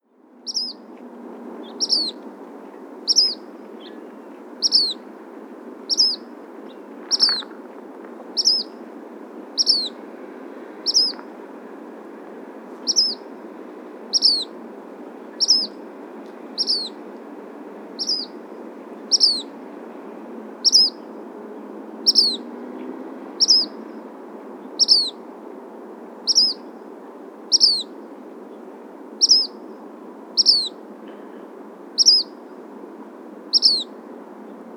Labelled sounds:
Black Phoebe (Sayornis nigricans)
- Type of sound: song
- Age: adult
- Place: Morro Bay State Park Campground (near Morro Bay), San Luis Obispo County, California, United States
- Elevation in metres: 0
- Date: 2018-10-13 12:20
- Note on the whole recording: Alternatiing pi-teer, pi-beer song. (Sennheiser ME62 omni mic, 24 inch Roché parabola, Marantz PMD 661)